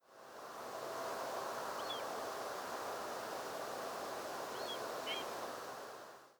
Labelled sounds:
Caspian Tern (Hydroprogne caspia)
- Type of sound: nocturnal flight call
- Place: Tarnos, Landes, Nouvelle-Aquitaine, France
- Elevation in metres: 40
- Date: 2020-09-03 01:19
- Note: Juvenile calls